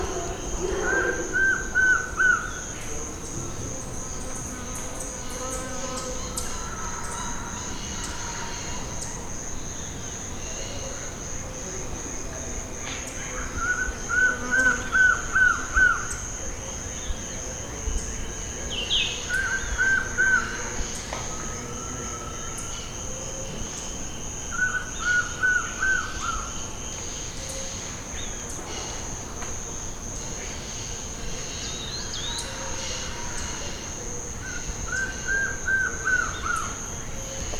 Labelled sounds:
Collared Trogon (Trogon collaris)
- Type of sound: song
- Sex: male
- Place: Iranduba, Amazonas, Brazil
- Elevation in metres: 20
- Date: 2016-07-24 07:30